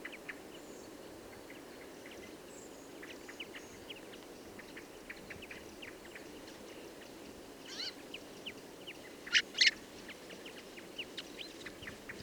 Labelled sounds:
Fieldfare (Turdus pilaris)
- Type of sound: flight call